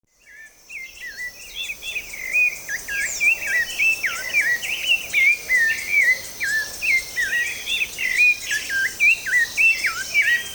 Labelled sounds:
Rufous-bellied Thrush (Turdus rufiventris)
- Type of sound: song
- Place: Campo Mourão, Paraná, Brazil
- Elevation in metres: 650
- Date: 2015-12-22 07:00